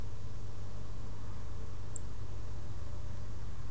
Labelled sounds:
Song Thrush (Turdus philomelos)
- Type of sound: flight call, nocturnal flight call
- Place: Great Britain (near Hunmanby), North Yorkshire, England, United Kingdom
- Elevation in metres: 60
- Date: 2021-11-12 01:00